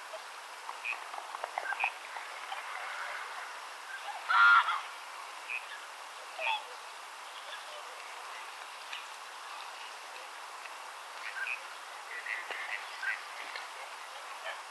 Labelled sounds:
Whooper Swan (Cygnus cygnus)